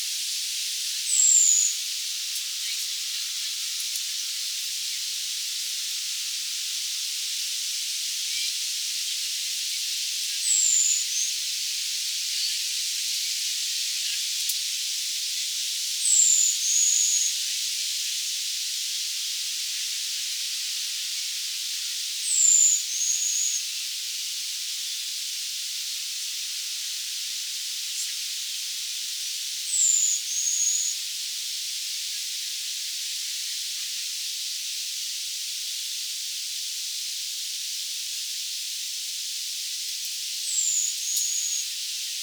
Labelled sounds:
Sri Lanka Whistling Thrush (Myophonus blighi)
- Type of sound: call
- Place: Nuwara Eliya, Sri Lanka
- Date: 2022-03-06 17:59
- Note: High pass filter 5khz